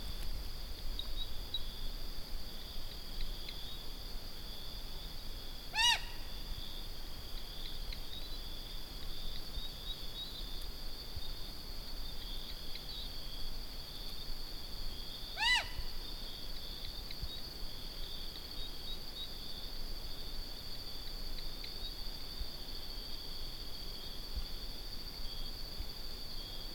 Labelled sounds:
Stygian Owl (Asio stygius)
- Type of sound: call
- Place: Alcoa Road, Dominican Republic
- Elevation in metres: 1100
- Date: 2018-03-01 19:30
- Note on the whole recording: Same bird as XC413801